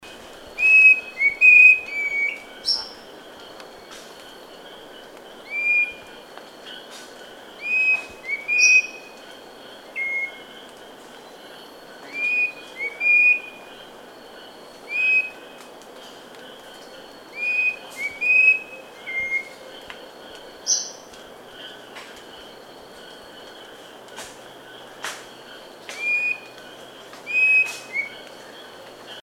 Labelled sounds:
Brush Cuckoo (Cacomantis variolosus)
- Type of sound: song
- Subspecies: addendus
- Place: Chupukama Ridge Guadalcanal 1400m, Solomon Islands
- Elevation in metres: 1400
- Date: 2015-09-12 17:15